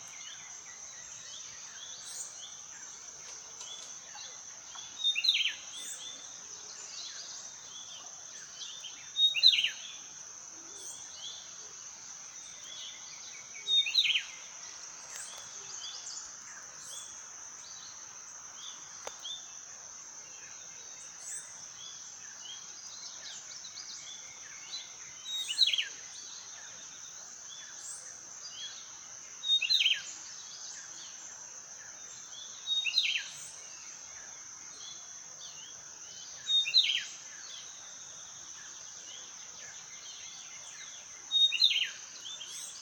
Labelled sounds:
Rufous-breasted Wren (Pheugopedius rutilus)
- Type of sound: song